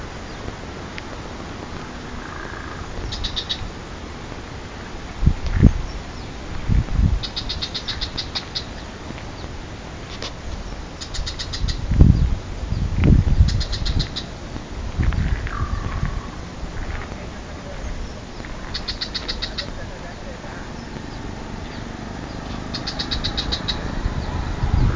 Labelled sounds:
Brown Shrike (Lanius cristatus)
- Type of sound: call
- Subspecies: cristatus
- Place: GKVK Botanical Gardens, Bengaluru, Bangalore Urban, Karnataka, India
- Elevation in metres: 950
- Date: 2015-03-22 12:00
- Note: Seen sitting inside a thick bamboo clump and flicking its tail uneasily!